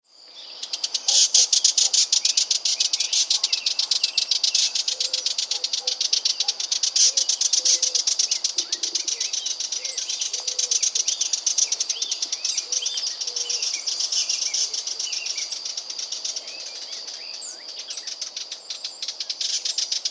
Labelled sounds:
Sardinian Warbler (Curruca melanocephala)
- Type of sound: alarm call
- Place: Xinzo, Brión, A Coruña, Galicia, Spain
- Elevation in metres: 100
- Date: 2022-06-11 11:00
- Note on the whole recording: Calling within a bramble